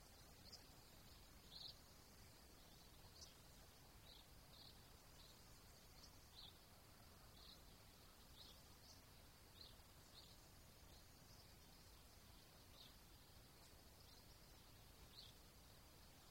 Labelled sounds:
Bran-colored Flycatcher (Myiophobus fasciatus)
- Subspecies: crypterythrus
- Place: Mindo, Pichincha, Ecuador
- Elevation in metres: 1200
- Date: 2012-04-06
- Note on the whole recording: About a week ago, N. Krabbe asked me to record the sunbittern west of the andes and the lesser elaenia in Mindo... i told him it him to consider it done. As promised: